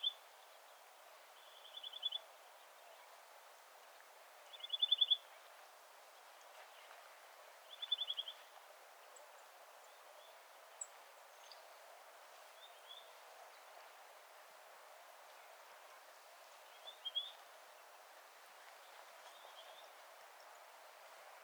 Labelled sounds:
Long-tailed Minivet (Pericrocotus ethologus)
- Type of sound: song